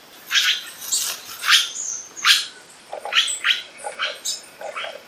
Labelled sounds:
Red-rumped Cacique (Cacicus haemorrhous)
- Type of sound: song
- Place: Antonina, Parana Pousada Vila Flor Sede Orninthos, Brazil
- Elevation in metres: 120
- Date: 2019-04-18 8:42